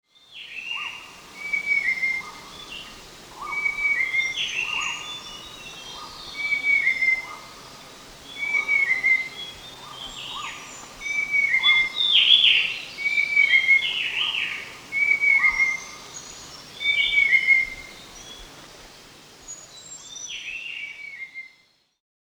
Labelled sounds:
Large Niltava (Niltava grandis)
- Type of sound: song
- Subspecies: decorata
- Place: Mount Lang Bian, Vietnam
- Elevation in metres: 2000